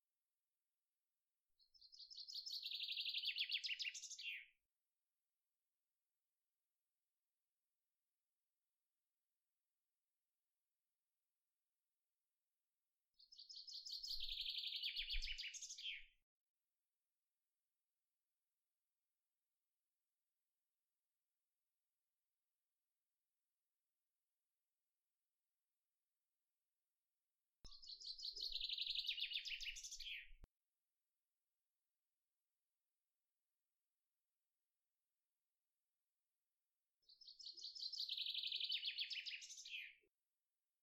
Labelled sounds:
Common Chaffinch (Fringilla coelebs)
- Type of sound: song